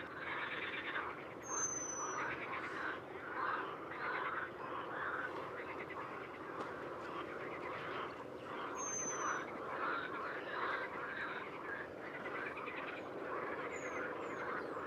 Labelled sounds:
Black-headed Penduline Tit (Remiz macronyx)
- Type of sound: call